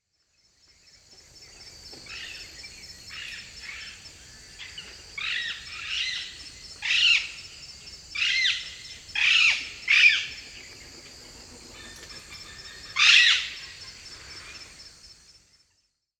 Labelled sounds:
Alexandrine Parakeet (Psittacula eupatria)
- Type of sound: call
- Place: Chitwan National Park, Narayani, Central Region, Nepal
- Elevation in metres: 190
- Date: 2012-03-30 08:30